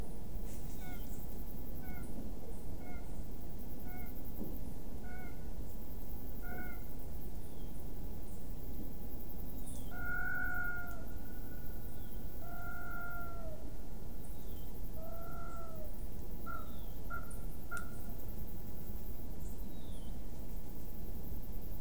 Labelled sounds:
Great Grebe (Podiceps major)
- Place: Estancilla, Valdivia, Chile
- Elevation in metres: 10
- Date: 2024-01-22 05:00